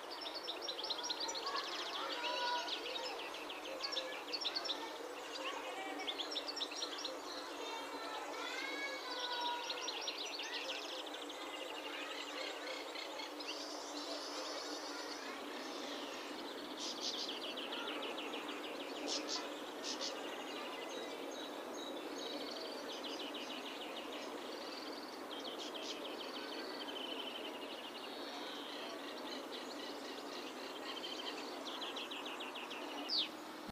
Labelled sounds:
European Goldfinch (Carduelis carduelis)